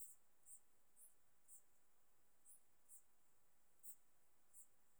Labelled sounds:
Schmidt's Marbled Bush-cricket (Eupholidoptera schmidti)
- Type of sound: calling song
- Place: Vlorë, Dukat (village), Albania
- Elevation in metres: 370
- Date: 2023-07-28 01:39